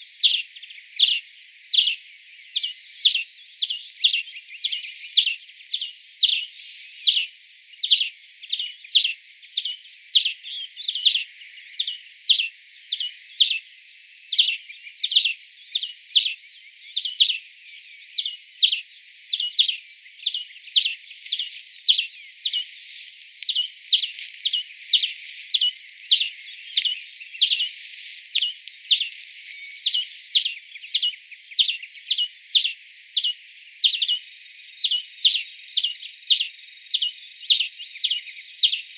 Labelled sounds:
European Greenfinch (Chloris chloris)
- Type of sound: begging call